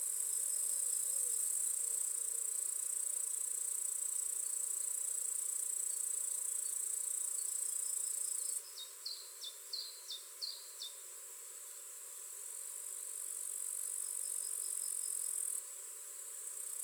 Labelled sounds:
Common Chiffchaff (Phylloscopus collybita)